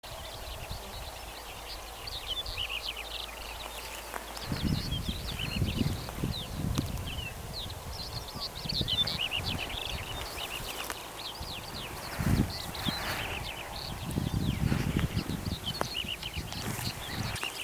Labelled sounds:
Red-headed Bunting (Emberiza bruniceps)
- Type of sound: song
- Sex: male
- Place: Yrgyz District, Aktobe, Kazakhstan
- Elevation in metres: 120
- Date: 2014-05-17 04:30